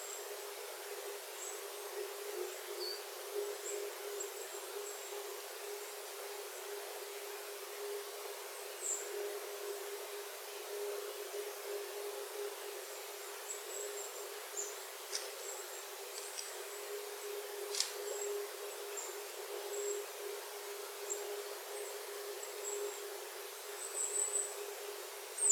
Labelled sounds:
Long-tailed Tit (Aegithalos caudatus)